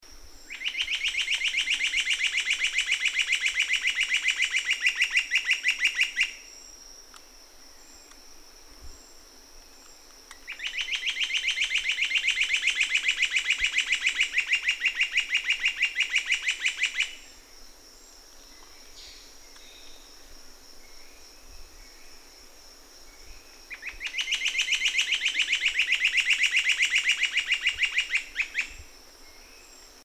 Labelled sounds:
Hoffmanns's Woodcreeper (Dendrocolaptes hoffmannsi)
- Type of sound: song
- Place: Apuí, Amazonas, Brazil
- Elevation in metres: 160
- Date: 2017-06-20 06:00